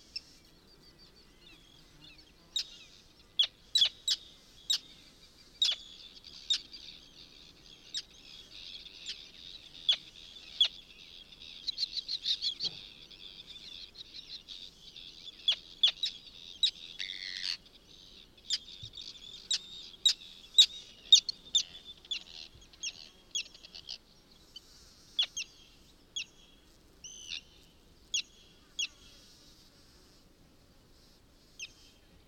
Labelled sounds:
Arctic Tern (Sterna paradisaea)